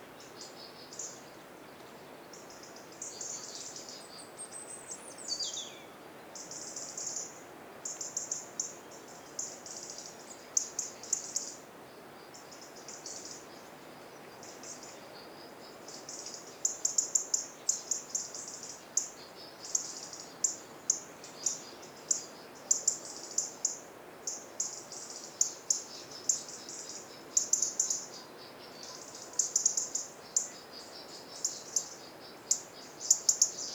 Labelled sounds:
European Robin (Erithacus rubecula)
- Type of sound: song